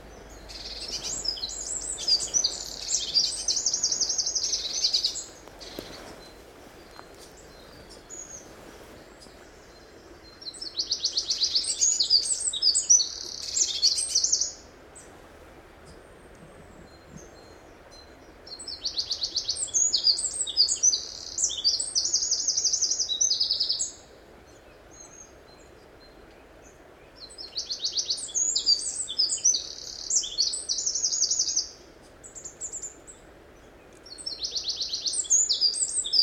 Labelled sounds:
Eurasian Wren (Troglodytes troglodytes)
- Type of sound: song